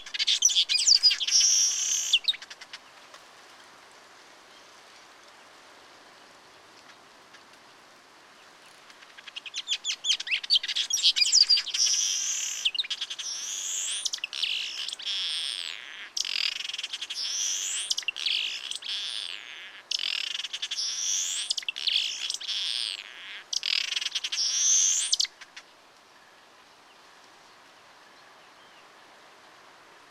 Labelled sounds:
Village Weaver (Ploceus cucullatus)
- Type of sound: song